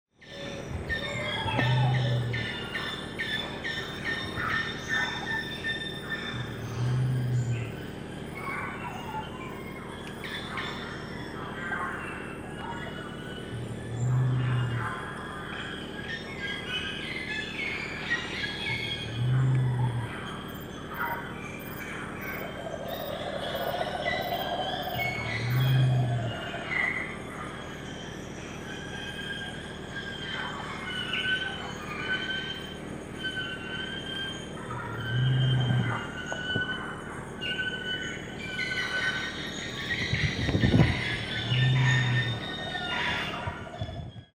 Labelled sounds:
Victoria Crowned Pigeon (Goura victoria)
- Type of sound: call
- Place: Paupe, Frieda River, East Sepik Province, Papua New Guinea
- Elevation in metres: 65
- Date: 2010-06-03 17:10
- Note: The deep upslurred notes are best heard through headphones